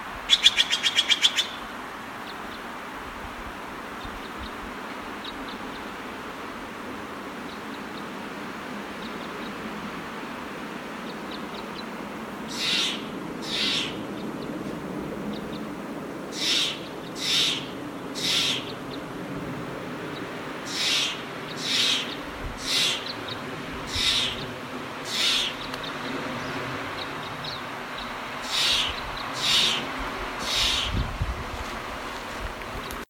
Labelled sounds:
Steller's Jay (Cyanocitta stelleri)
- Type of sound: call, song
- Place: Galloping Goose Trail, San Juan National Forest, San Miguel County, Colorado, United States
- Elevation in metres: 3100
- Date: 2018-06-09 12:30
- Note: Same recording as Red Crossbill XC461543. Amplification, high pass filter, and noise reduction used in Audacity